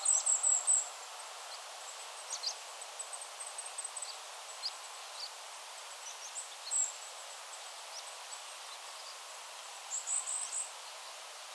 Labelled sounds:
Goldcrest (Regulus regulus)